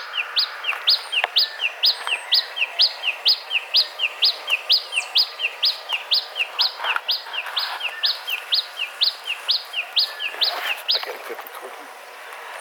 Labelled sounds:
Common Tailorbird (Orthotomus sutorius)
- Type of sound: call